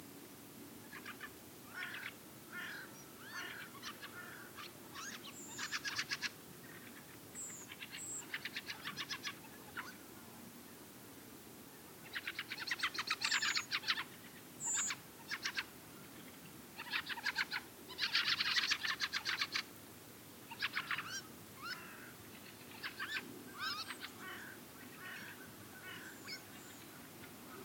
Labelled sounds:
Fieldfare (Turdus pilaris)
- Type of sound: flight call
- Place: Kalmthout, Antwerpen, Vlaanderen, Belgium
- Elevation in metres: 20
- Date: 2020-09-21 08:00